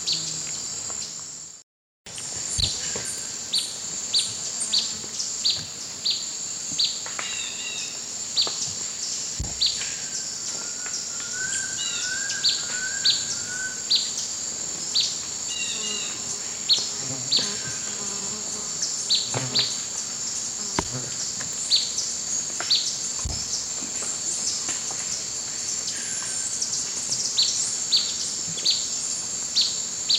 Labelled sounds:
Blackish Pewee (Contopus nigrescens)
- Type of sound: call